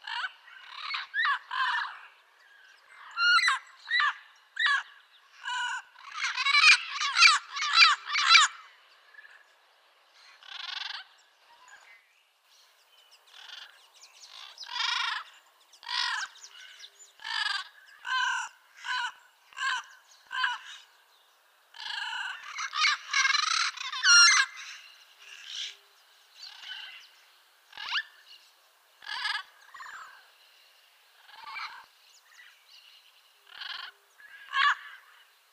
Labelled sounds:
Turquoise-fronted Amazon (Amazona aestiva)
- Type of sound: call